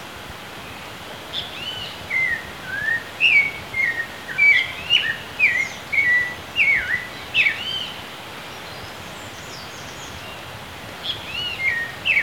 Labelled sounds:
Clay-colored Thrush (Turdus grayi)
- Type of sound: song